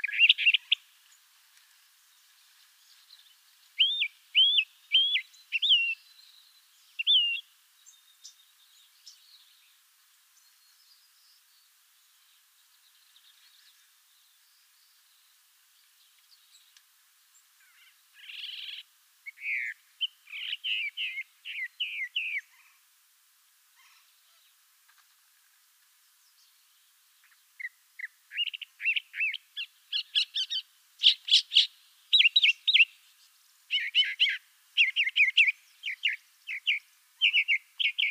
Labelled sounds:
Northern Mockingbird (Mimus polyglottos)
- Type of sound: song